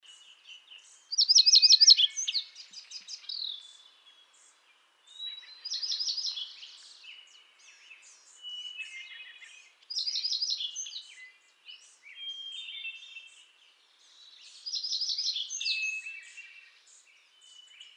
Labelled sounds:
Yellow-eyed Junco (Junco phaeonotus)
- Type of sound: song
- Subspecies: palliatus
- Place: Arcadia Campground, Pinalenos, Graham County, Arizona, United States
- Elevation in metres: 2000
- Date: 2015-06-02 18:43